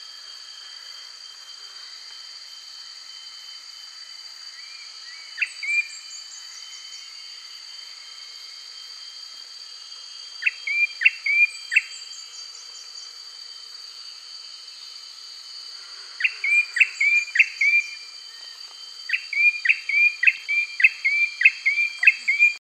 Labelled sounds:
Rufous-tailed Tailorbird (Orthotomus sericeus)
- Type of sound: song